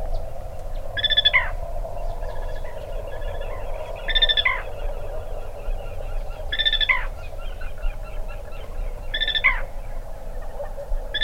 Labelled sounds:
Black Rail (Laterallus jamaicensis)
- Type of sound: song